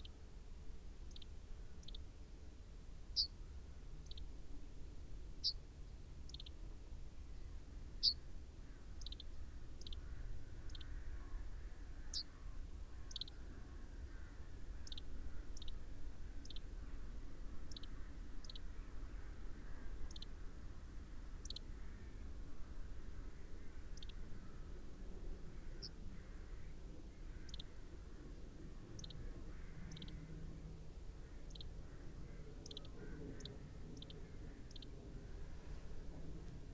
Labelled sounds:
Yellowhammer (Emberiza citrinella)
- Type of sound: call